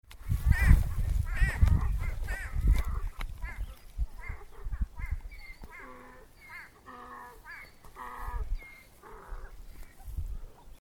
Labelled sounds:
White-bellied Go-away-bird (Crinifer leucogaster)
- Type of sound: call
- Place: Armo area, Somaliland, Somalia
- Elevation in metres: 1230
- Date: 2010-12-11 10:00